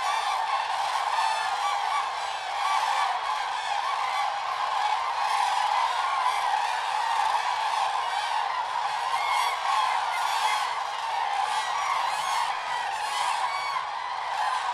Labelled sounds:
Common Crane (Grus grus)
- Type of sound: call